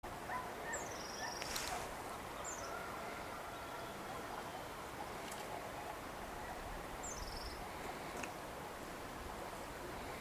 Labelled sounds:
Long-tailed Tit (Aegithalos caudatus)
- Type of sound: call
- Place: Rapino, Provincia di Chieti, Abruzzo, Italy
- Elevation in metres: 800
- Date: 2017-04-24 13:00
- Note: in a forest at 600 metres of altitude